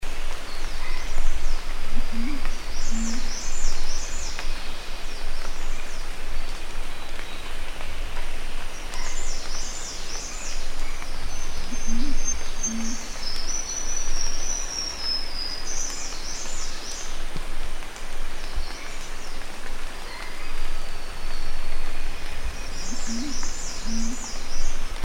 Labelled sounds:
Mountain Imperial Pigeon (Ducula badia)
- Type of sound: song
- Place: Eaglenest Wildlife Sanctuary, Arunachal Pradesh, India
- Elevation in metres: 1300
- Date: 2011-04-19 09:30